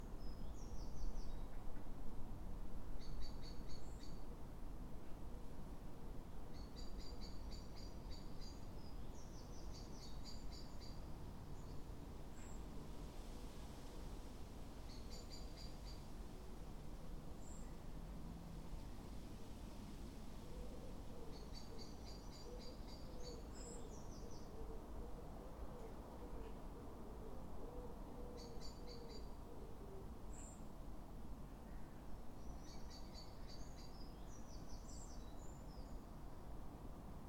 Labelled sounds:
Common Blackbird (Turdus merula)
- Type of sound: alarm call, call
- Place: Great Britain (near London), Greater London, England, United Kingdom
- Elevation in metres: 70
- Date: 2020-07-25 06:00